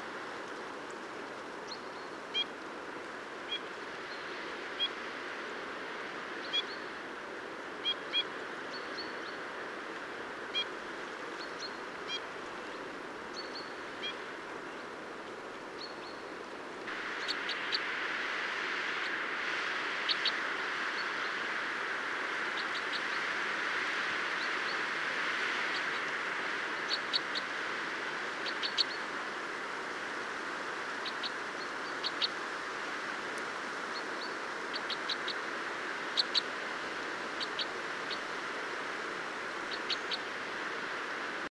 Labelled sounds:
Two-barred Crossbill (Loxia leucoptera)